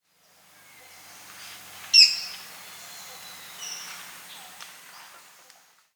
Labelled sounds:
White-browed Piculet (Sasia ochracea)
- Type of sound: call
- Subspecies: reichenowi
- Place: Khlong Yee Substation, Khlong Saeng Wildlife Sanctuary, Suratthani Province, Thailand
- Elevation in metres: 100
- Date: 2016-03-28 06:45